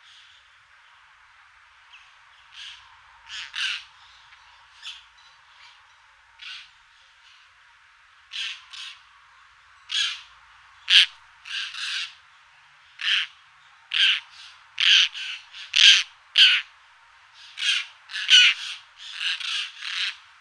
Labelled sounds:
Roseate Tern (Sterna dougallii)
- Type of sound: flight call